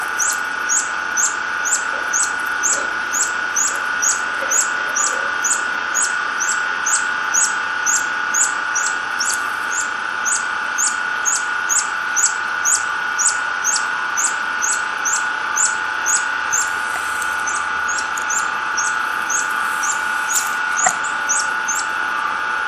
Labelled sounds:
Planalto Hermit (Phaethornis pretrei)
- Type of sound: song
- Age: adult
- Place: Setor Samambaia, mata seca, perto da UFG-Agronomia, Goiânia-Goiás, Brazil
- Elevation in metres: 750
- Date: 2021-08-26 17:21